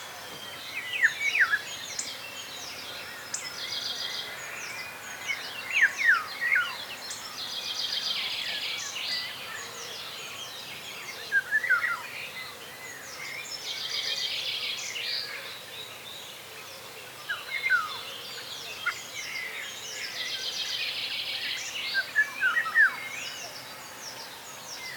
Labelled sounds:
Eurasian Golden Oriole (Oriolus oriolus)
- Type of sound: song
- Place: Kalmthout, Antwerpen, Vlaanderen, Belgium
- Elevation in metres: 20
- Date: 2021-05-13 00:00